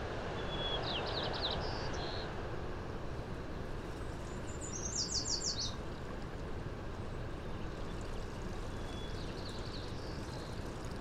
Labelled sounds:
Slate-colored Fox Sparrow (Passerella schistacea)